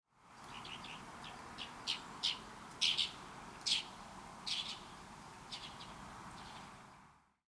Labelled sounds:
Alpine Accentor (Prunella collaris)
- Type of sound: flight call
- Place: Cordes-sur-Ciel, Tarn, Occitanie, France
- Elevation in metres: 280
- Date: 2022-12-04 07:30
- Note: High-pass filtered. ls5 + stereo clippy am272